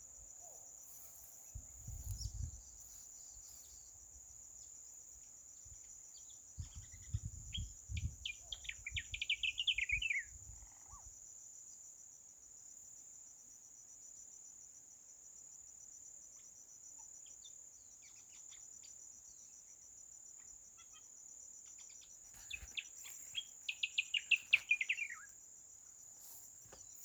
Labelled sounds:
Moustached Grass Warbler (Melocichla mentalis)
- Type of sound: song